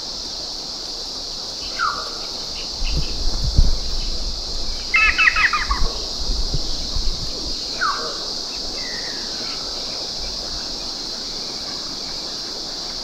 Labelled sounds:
Giant Coua (Coua gigas)
- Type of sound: song